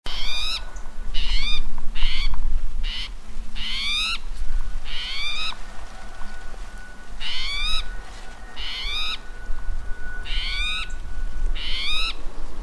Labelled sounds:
Spotted Towhee (Pipilo maculatus)
- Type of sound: call
- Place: Nixon Creek, Cowichan Lake, Vancouver Island, BC, Canada
- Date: 2012-08-02 13:16
- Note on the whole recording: adult, agitated. Recorded on a Marantz PMD661 recorder using a Sennheiser ME66 microphone